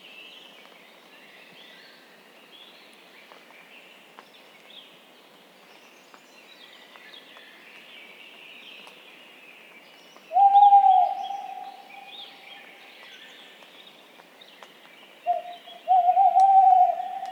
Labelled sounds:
Tawny Owl (Strix aluco)
- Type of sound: song